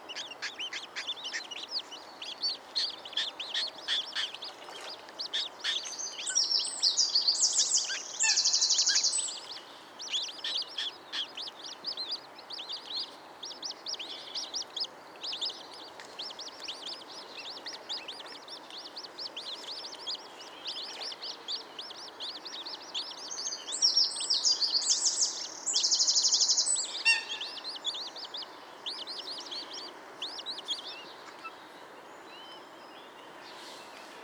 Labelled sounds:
Eurasian Coot (Fulica atra)